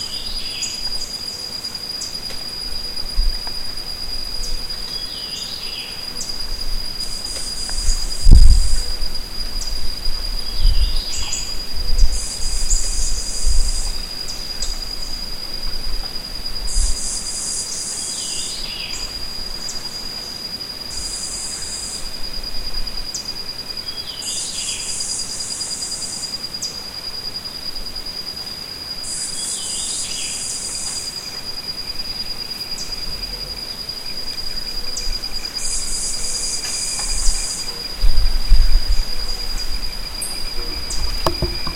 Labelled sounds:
Speckle-breasted Wren (Pheugopedius sclateri)